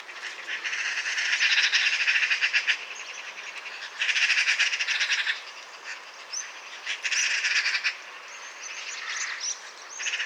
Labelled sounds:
Eurasian Magpie (Pica pica)
- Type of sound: alarm call, call, flight call
- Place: Gif-sur-Yvette, Essonne, Île-de-France, France
- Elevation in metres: 70
- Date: 2019-11-23 18:00